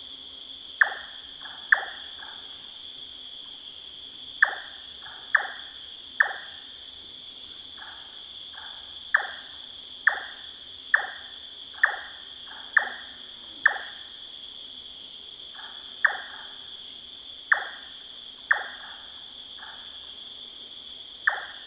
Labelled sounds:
Large-tailed Nightjar (Caprimulgus macrurus)
- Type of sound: song